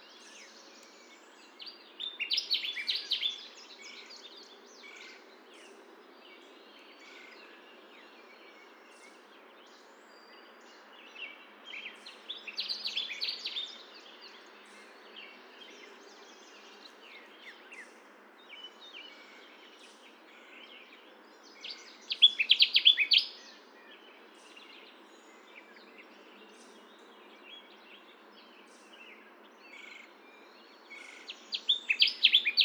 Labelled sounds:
Connecticut Warbler (Oporornis agilis)
- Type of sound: song